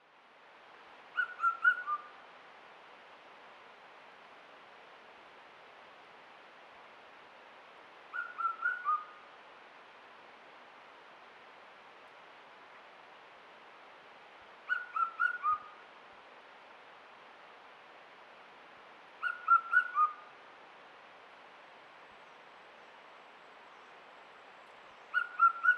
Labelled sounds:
Indian Cuckoo (Cuculus micropterus)
- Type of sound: song
- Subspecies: micropterus
- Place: Nam Kat Yorla Pa (waterfall road), Oudomxay, Laos
- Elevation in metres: 850
- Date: 2024-03-31 18:00